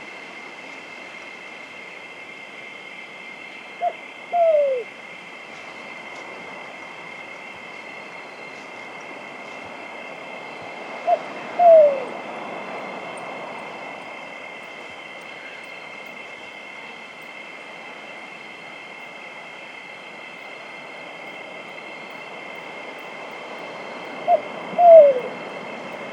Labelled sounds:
Northern White-faced Owl (Ptilopsis leucotis)
- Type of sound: song